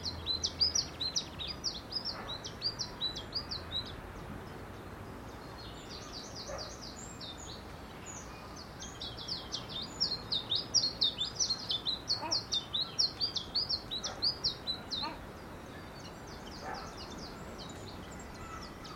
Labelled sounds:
Common Chiffchaff (Phylloscopus collybita)
- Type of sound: song